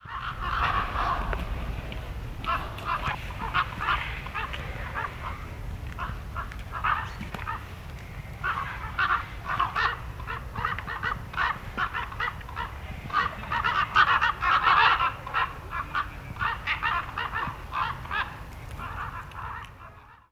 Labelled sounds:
Northern Raven (Corvus corax)
- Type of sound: flight call
- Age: adult
- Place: Baix Llobregat (near Sant Boi de Llobregat), Barcelona, Catalunya, Spain
- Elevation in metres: 170
- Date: 2021-01-02 12:00
- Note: Grupo de 10 individuos que volaban persiguiéndose entre ellos. Posiblemente peleando por algo de comida o han descubierto algún animal muerto. Han estado un tiempo en la zona repitiendo esta persecución entre ellos. Grabado con una Olympus Ls-P4 sin parábola ni micrófono externo. Corral de ovejas del Montbaig, Sant Boi de Llobregat